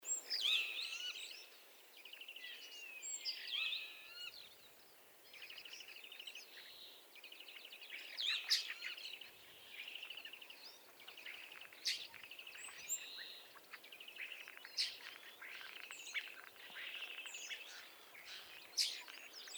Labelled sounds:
Common Starling (Sturnus vulgaris)
- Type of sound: song
- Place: Helgøya, Ringsaker, Hedmark, Norway
- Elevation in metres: 280
- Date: 2016-04-24 05:45